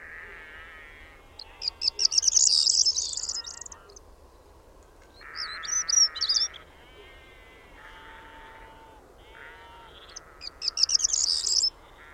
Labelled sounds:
Corn Bunting (Emberiza calandra)
- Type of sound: song